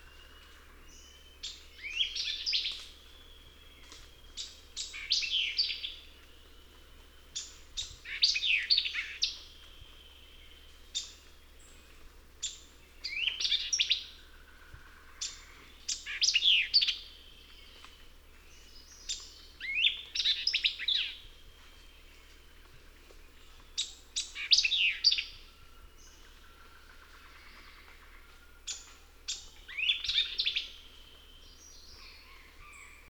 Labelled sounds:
White-eyed Vireo (Vireo griseus)
- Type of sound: song